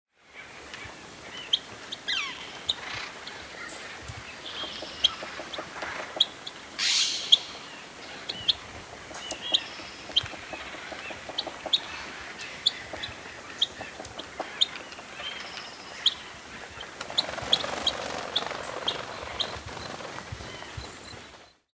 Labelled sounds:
Purple Finch (Haemorhous purpureus)
- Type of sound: call
- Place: Mount Laguna, Agua Dulce Creek, San Diego County, California, United States
- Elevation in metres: 1700
- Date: 2022-08-30 06:27
- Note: two, in flight at end of recording